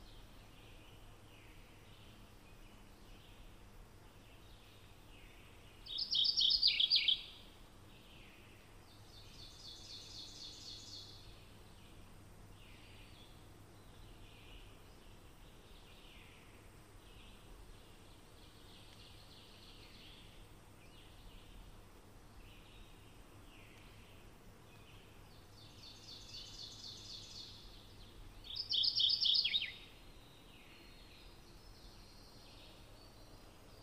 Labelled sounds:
Mourning Warbler (Geothlypis philadelphia)
- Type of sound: song